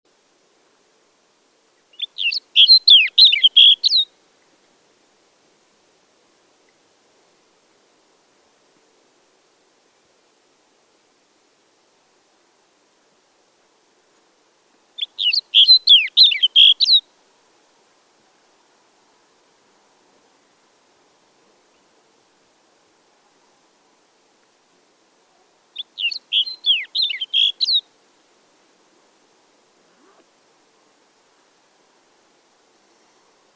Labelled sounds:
Snow Bunting (Plectrophenax nivalis)
- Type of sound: song
- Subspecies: insulae
- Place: Hafnir, Iceland
- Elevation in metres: 100
- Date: 2010-05-30 12:00